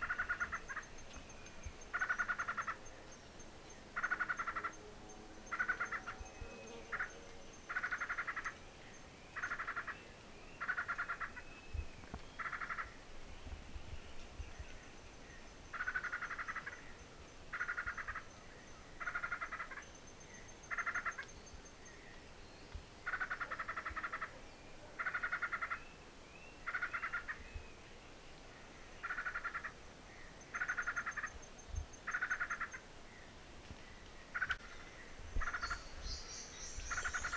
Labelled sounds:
Sooretama Slaty Antshrike (Thamnophilus ambiguus)
- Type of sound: song